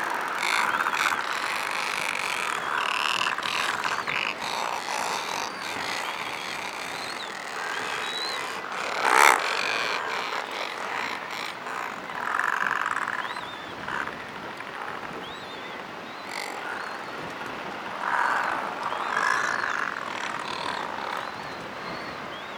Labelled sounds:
Razorbill (Alca torda)